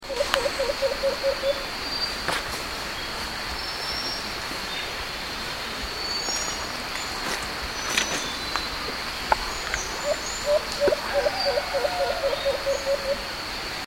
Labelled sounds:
White-eared Brown Dove (Phapitreron leucotis)
- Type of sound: song
- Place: Mount Kitanglad, Mindanao, Philippines
- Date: 2009-05-02 11:00